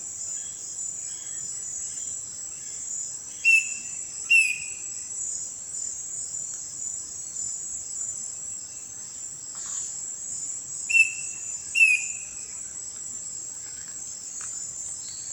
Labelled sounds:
Chestnut-backed Antbird (Poliocrania exsul)
- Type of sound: song